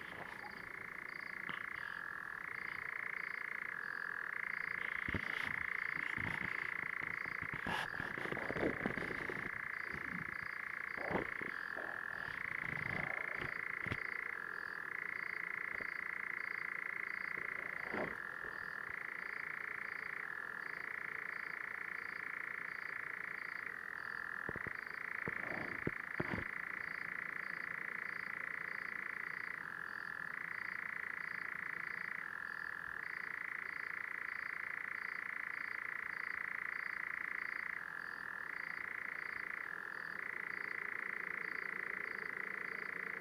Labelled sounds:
European Nightjar (Caprimulgus europaeus)
- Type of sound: song